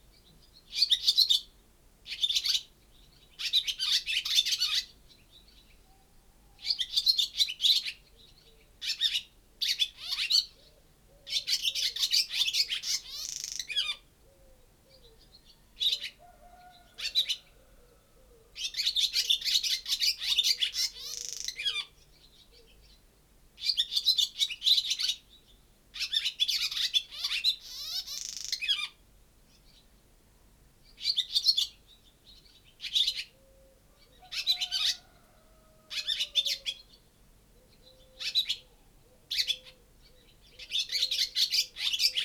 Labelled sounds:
Barn Swallow (Hirundo rustica)
- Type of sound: song
- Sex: male
- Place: Ryedale District (near Helperthorpe), North Yorkshire, England, United Kingdom
- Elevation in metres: 80
- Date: 2011-08-04 05:10